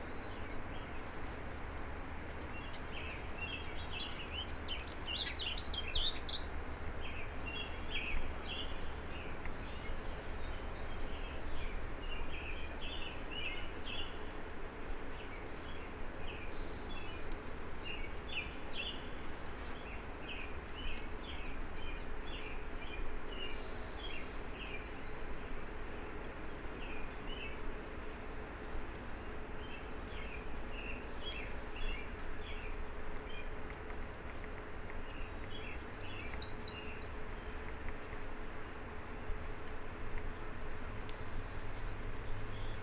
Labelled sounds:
Warbling Vireo (Vireo gilvus)